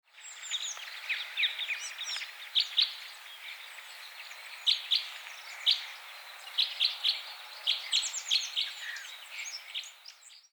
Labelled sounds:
Red Crossbill (Loxia curvirostra)
- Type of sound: call, flight call
- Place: Gmina Lipowiec Kościelny, Mława County, Masovian Voivodeship, Poland
- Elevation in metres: 160
- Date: 2014-01-17 11:00
- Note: Variant of type C. Habitat: coniferous forest - larch and pine